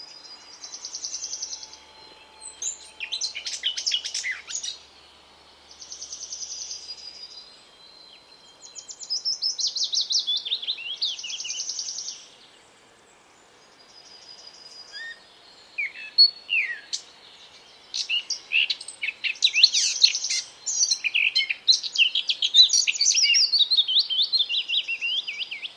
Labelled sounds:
Eurasian Blackcap (Sylvia atricapilla)
- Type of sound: song